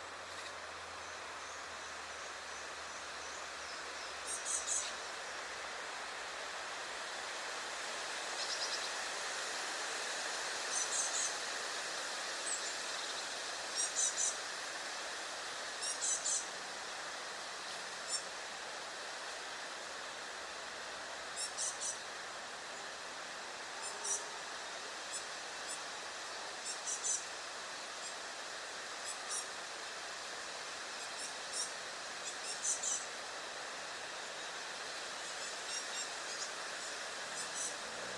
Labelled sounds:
Great Tit (Parus major)
- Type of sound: begging call